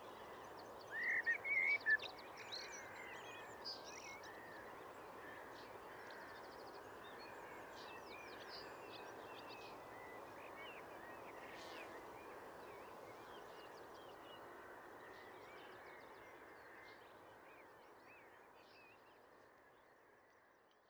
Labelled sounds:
Yellowhammer (Emberiza citrinella)
- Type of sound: call